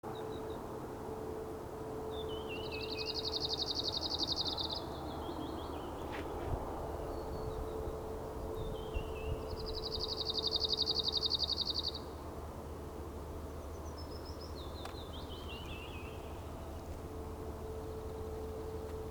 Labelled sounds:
Arctic Warbler (Phylloscopus borealis)
- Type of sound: song
- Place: Noyabrsk, Gorod Noyabr'sk, Yamalo-Nenetskiy, Russian Federation
- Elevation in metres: 100
- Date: 2018-06-07 06:00